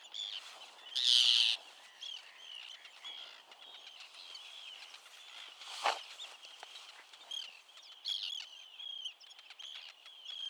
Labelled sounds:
Arctic Tern (Sterna paradisaea)